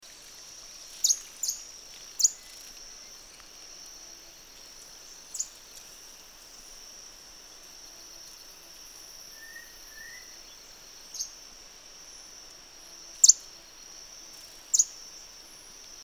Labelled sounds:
Marble-faced Bristle Tyrant (Pogonotriccus ophthalmicus)
- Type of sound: call
- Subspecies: ophthalmicus
- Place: RNA Las Tangaras, Choco, Colombia
- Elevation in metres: 1800
- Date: 2011-06-26 11:00